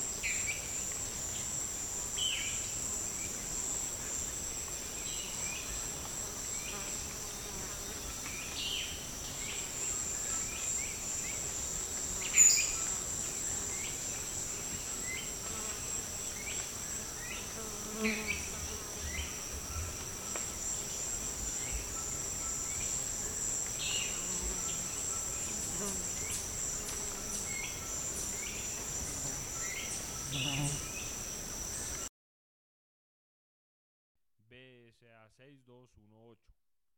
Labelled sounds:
Golden-headed Manakin (Ceratopipra erythrocephala)